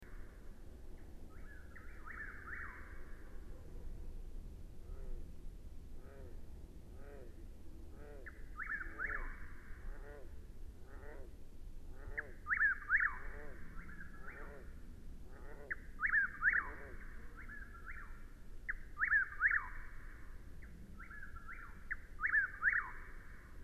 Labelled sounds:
Chuck-will's-widow (Antrostomus carolinensis)
- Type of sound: call, song
- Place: Delmarva Peninsula (near Chincoteague), Accomack County, Virginia, United States
- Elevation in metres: 0
- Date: 2021-05-06 21:48